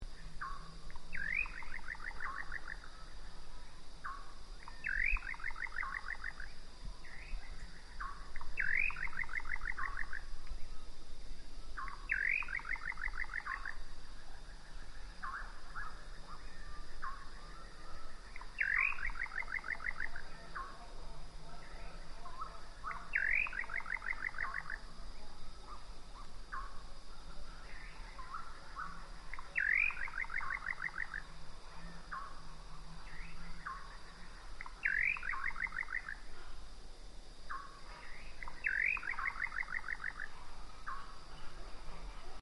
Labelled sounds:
Little Nightjar (Setopagis parvula)
- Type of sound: song
- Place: Pantanal Wildlife Center, MT, Brazil
- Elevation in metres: 110
- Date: 2011-09-04 05:05
- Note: Bird singing from tall grass/large shrubby area off-trail. Habitat is tropical deciduous woodland